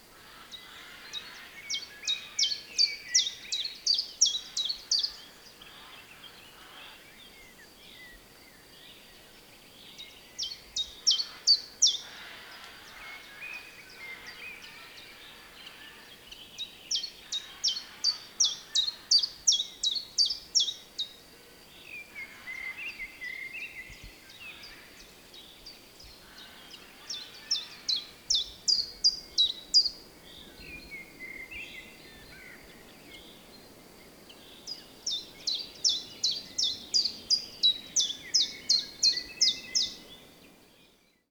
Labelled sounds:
Common Chiffchaff (Phylloscopus collybita)
- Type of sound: song